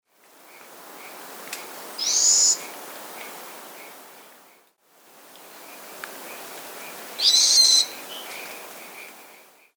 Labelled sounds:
White-banded Tyrannulet (Mecocerculus stictopterus)
- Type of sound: call, calls
- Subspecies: stictopterus
- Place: Esmeraldas: Cayapachupa, Cordillera de Toisán, Cotacachi-Cayapas Ecological Reserve, Ecuador
- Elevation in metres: 3100